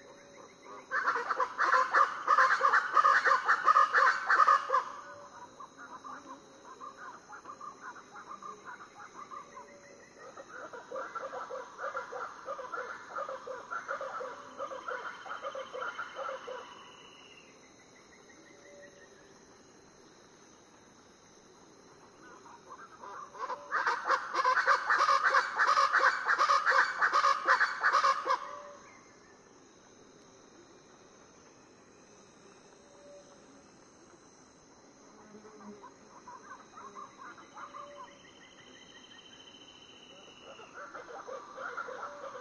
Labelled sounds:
Little Chachalaca (Ortalis motmot)
- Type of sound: song